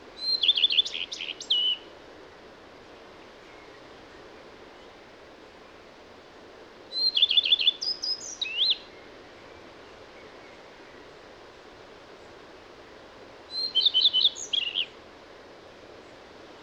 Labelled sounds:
Common Redstart (Phoenicurus phoenicurus)
- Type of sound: song